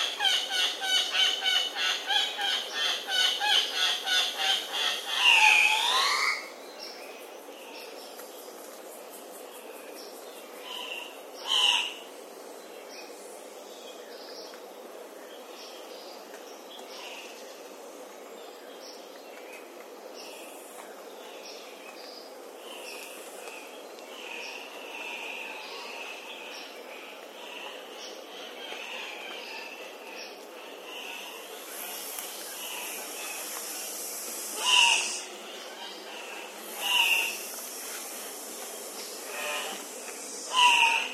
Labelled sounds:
Andean Cock-of-the-rock (Rupicola peruvianus)
- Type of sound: song